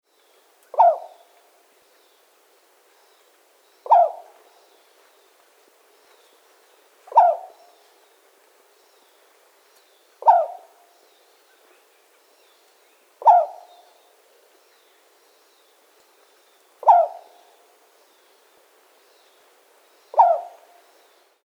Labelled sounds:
Rufous-headed Ground Roller (Atelornis crossleyi)
- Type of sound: song
- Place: Ranomafana National Park, Madagascar
- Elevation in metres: 950
- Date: 2019-08-10